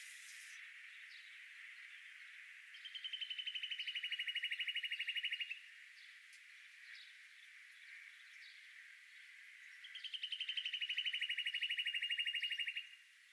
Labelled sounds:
Northern Cardinal (Cardinalis cardinalis)
- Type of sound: song